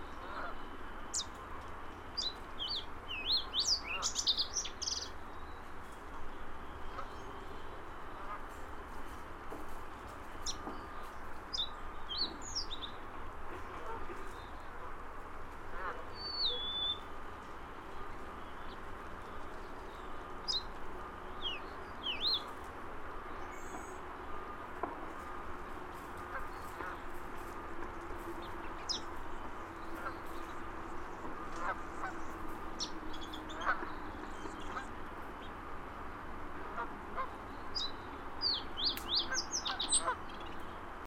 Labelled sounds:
Sooty Fox Sparrow (Passerella unalaschcensis)